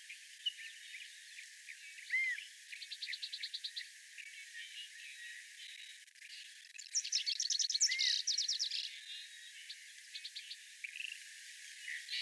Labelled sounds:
Rufous-crowned Sparrow (Aimophila ruficeps)
- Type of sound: song